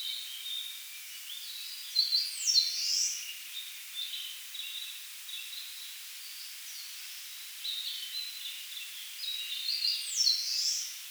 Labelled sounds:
Eastern Crowned Warbler (Phylloscopus coronatus)
- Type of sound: song
- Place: Suburbs of Sapporo, Hokkaido, Japan
- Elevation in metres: 50
- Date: 2023-05-26 04:28